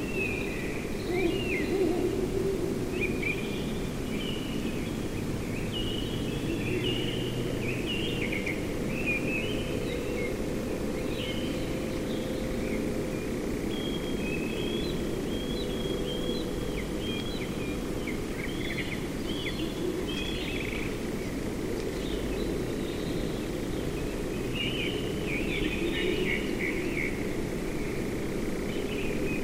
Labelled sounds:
Ural Owl (Strix uralensis)